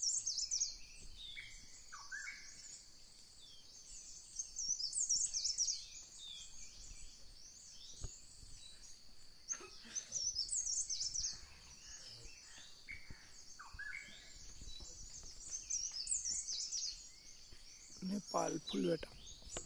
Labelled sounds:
Nepal Fulvetta (Alcippe nipalensis)
- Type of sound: call